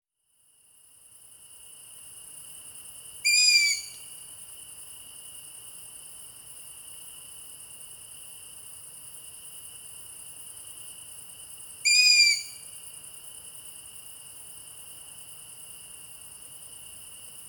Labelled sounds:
Long-eared Owl (Asio otus)
- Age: juvenile
- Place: Parc Naturel régional du Luberon (near Villelaure), Vaucluse, Provence-Alpes-Côte d'Azur, France
- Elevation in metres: 170
- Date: 2009-08-09 22:00
- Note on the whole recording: call of juvenile